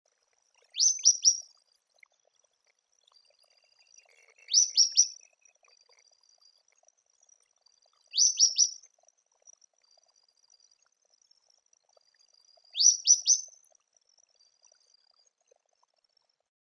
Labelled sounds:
Plain Xenops (Xenops minutus)
- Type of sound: song
- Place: Mata da Ozara, São Sebastião do Tocantins, Tocantins, Brazil
- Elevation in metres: 110
- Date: 2014-06-21 07:00